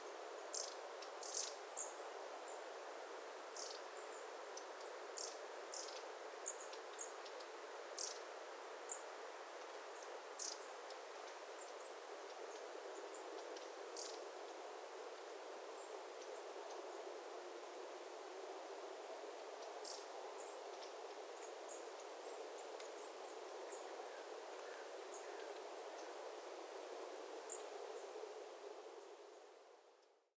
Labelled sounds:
Long-tailed Tit (Aegithalos caudatus)
- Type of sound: call